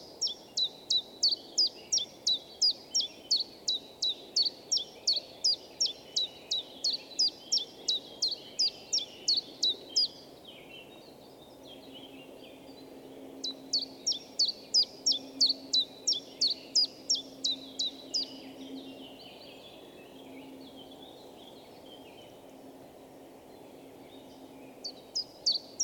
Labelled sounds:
Common Chiffchaff (Phylloscopus collybita)
- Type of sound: song